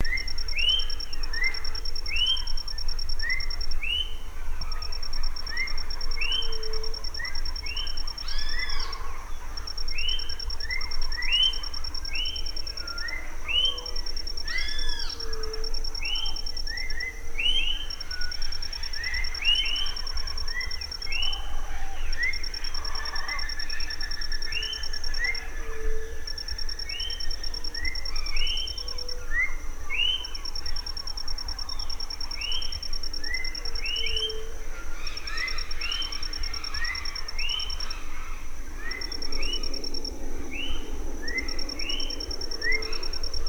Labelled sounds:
Orange-backed Troupial (Icterus croconotus)
- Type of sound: song
- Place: Estancia El Ciervo, Bolivia
- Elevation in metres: 160
- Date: 2015-09-15 07:16
- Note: A presumed pair in open woodland